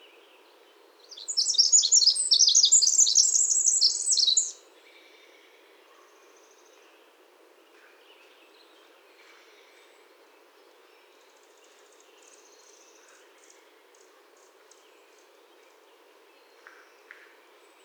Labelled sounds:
Pacific Wren (Troglodytes pacificus)
- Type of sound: song